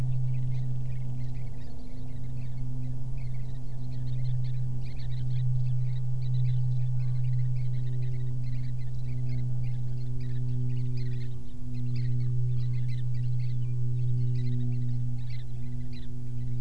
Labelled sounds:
Chestnut-collared Longspur (Calcarius ornatus)
- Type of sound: flight call
- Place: Sonoita, Santa Cruz County, Arizona, United States
- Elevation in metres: 1400
- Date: 2019-02-25 07:00
- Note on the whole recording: Flight calls of flocks coming into Metal Tank on Las Cienegas NCA captured by remote sound recorder